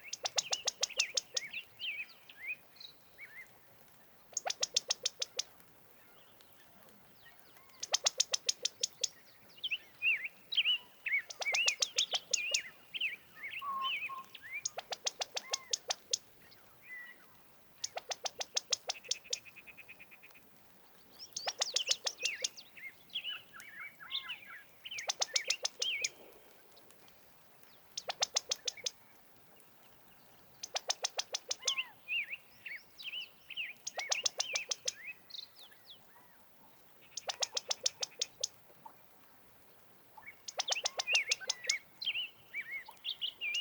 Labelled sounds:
California Quail (Callipepla californica)